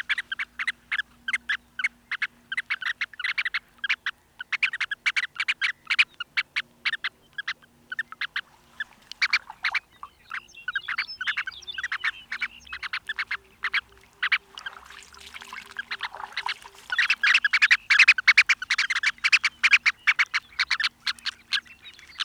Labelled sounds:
Red Phalarope (Phalaropus fulicarius)
- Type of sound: call